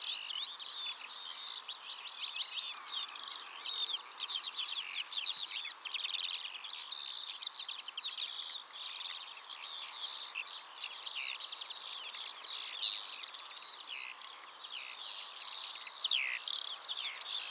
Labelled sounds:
Western Yellow Wagtail (Motacilla flava)
- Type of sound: flight call, rolled calls or song in flight, song
- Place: Villepreux, Yvelines, Île-de-France, France
- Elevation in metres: 80
- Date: 2020-04-07 07:00